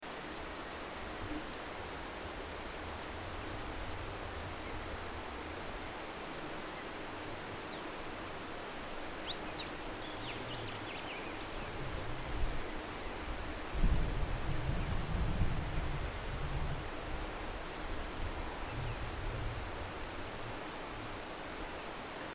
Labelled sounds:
Chestnut-rumped Thornbill (Acanthiza uropygialis)
- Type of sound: call
- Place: Hattah-Kulkyne NP, Australia
- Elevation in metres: 60
- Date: 2016-08-13 15:45
- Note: Several birds calling from bushes in a car park